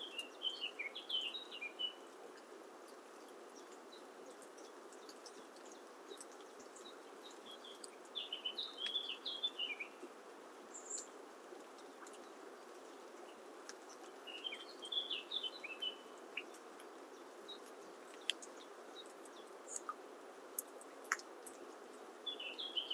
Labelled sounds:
Eurasian Blackcap (Sylvia atricapilla)
- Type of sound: song